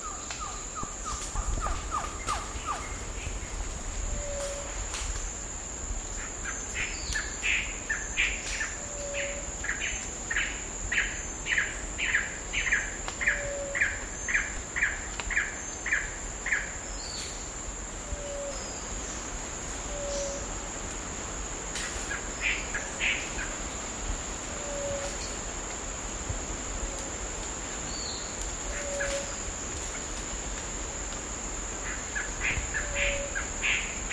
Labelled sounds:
Grey Antbird (Cercomacra cinerascens)